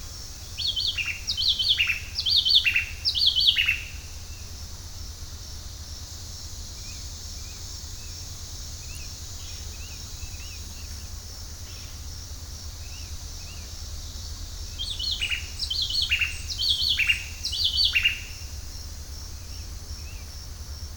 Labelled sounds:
Bay Wren (Cantorchilus nigricapillus)
- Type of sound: song